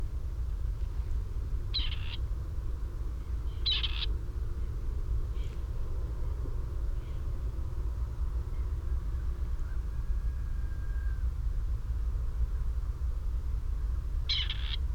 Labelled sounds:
Grey Partridge (Perdix perdix)
- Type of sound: call, flight call
- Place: Ryedale (near West Lutton), North Yorkshire, England, United Kingdom
- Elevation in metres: 100
- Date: 2009-01-21
- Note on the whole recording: Grey partridge call ... not filtered ... parabolic ... traffic noise